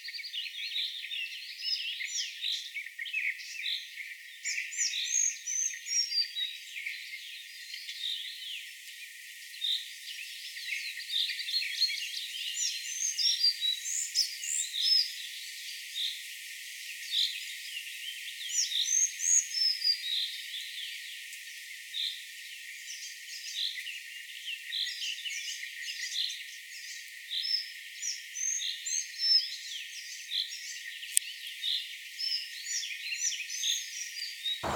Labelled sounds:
Collared Flycatcher (Ficedula albicollis)